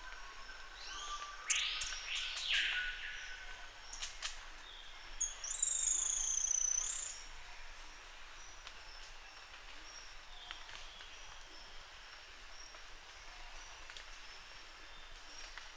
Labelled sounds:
Golden-crowned Spadebill (Platyrinchus coronatus)
- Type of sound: song